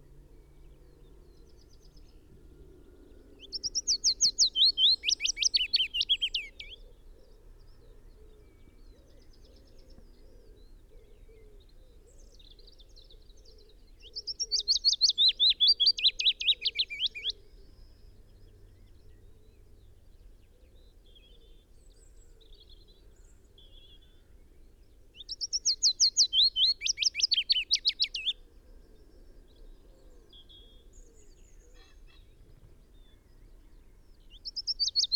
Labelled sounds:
Willow Warbler (Phylloscopus trochilus)
- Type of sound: song